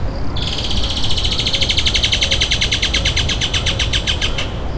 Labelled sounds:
Amazon Kingfisher (Chloroceryle amazona)
- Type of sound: song
- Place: Costa del Este, near Panama City, Panama
- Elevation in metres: 0
- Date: 2018-10-21 08:53